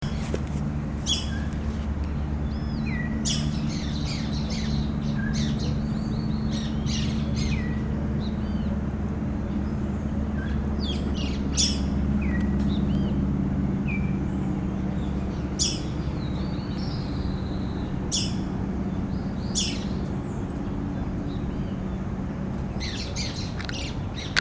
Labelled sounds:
Black-bellied Whistling Duck (Dendrocygna autumnalis)
- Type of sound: call
- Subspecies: fulgens
- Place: Hotel Gualiqueme, Choluteca, Honduras
- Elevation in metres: 40
- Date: 2017-09-06 06:00